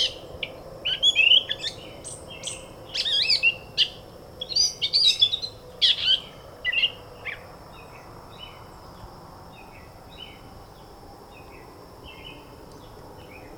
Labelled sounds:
Grey Catbird (Dumetella carolinensis)
- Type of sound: song